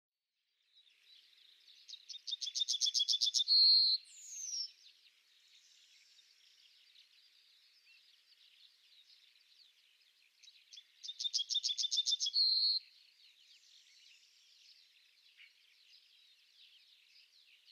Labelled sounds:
Yellowhammer (Emberiza citrinella)
- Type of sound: song
- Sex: male
- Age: adult
- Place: Gmina Suchy Dąb (near Grabiny Zameczek), Powiat gdański, Pomorskie, Poland
- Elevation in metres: 0
- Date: 2024-03-02 09:00